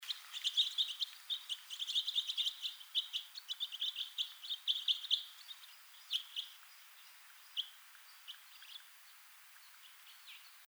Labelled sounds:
Red Crossbill (Loxia curvirostra)
- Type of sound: flight call
- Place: Barfoot Junction, Chiricahua Mtns, Arizona, United States
- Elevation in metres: 2400
- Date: 2014-10-07 07:50
- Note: flock in flight; below Barfoot Junction